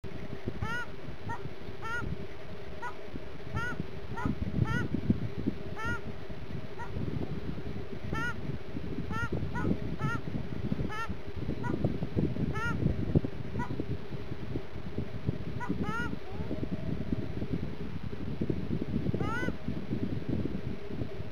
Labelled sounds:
Ruddy Shelduck (Tadorna ferruginea)
- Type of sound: flock
- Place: Olkhonskiy rayon, Irkutskaya oblast', Russian Federation
- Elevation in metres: 750
- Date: 2010-08-15 09:30